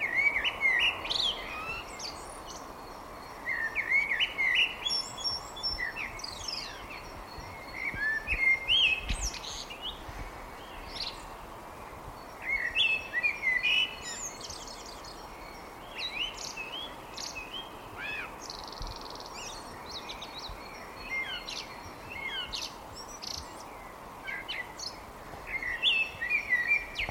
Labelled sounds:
Common Blackbird (Turdus merula)
- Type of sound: song